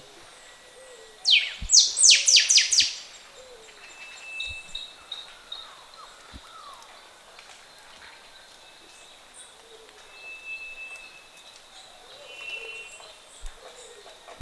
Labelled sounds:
Western Chat-Tanager (Calyptophilus tertius)
- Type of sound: song
- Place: Zapotén, Independencia, Dominican Republic
- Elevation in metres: 1400
- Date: 2012-03-19